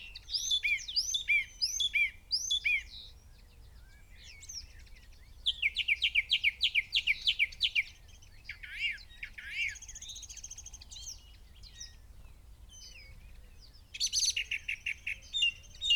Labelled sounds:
Song Thrush (Turdus philomelos)
- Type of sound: song